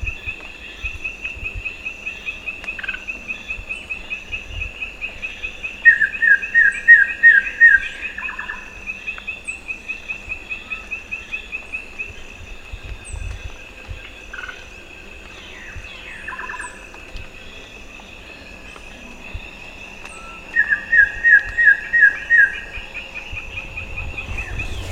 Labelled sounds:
Goeldi's Antbird (Percnostola goeldii)
- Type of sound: song